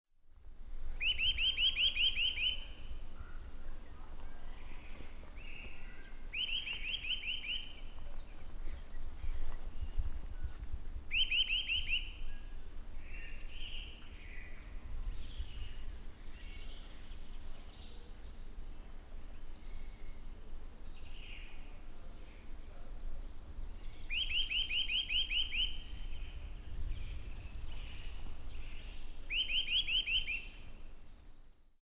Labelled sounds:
Eurasian Nuthatch (Sitta europaea)
- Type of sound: song
- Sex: male
- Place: Białowieża, Podlaskie Voivodeship, Poland
- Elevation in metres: 150
- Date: 2017-03-12 09:00
- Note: habitat: park in urban area behaviour: male calling from a tree